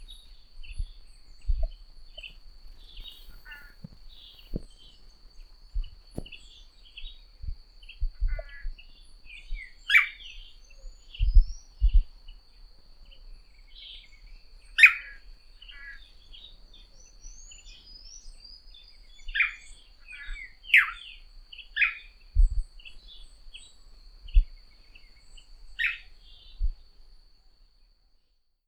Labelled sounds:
Blue Manakin (Chiroxiphia caudata)